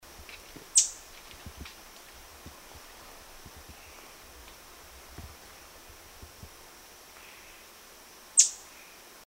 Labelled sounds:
Scaly-breasted Cupwing (Pnoepyga albiventer)
- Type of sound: call
- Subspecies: albiventer
- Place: Tashigang, Trashigang, Bhutan
- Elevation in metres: 800
- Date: 2012-11-17 10:30